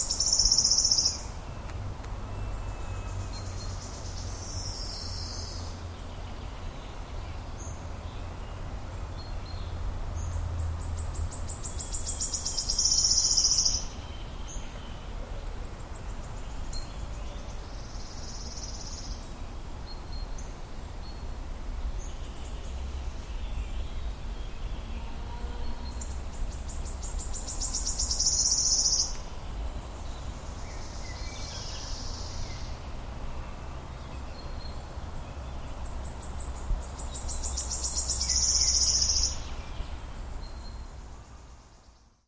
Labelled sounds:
Wood Warbler (Phylloscopus sibilatrix)